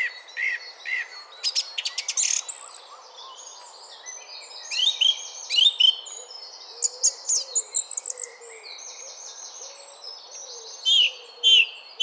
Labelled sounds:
Song Thrush (Turdus philomelos)
- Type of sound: song